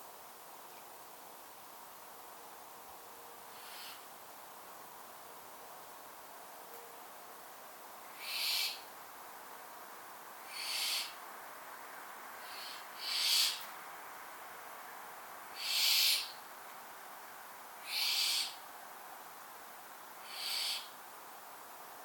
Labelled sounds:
Western Barn Owl (Tyto alba)